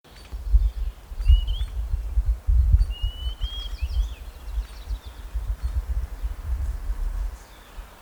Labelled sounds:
Greater Pewee (Contopus pertinax)
- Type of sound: song
- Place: Mount Lemmon, Pima County, Arizona, United States
- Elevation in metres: 2300
- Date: 2018-06-22 08:00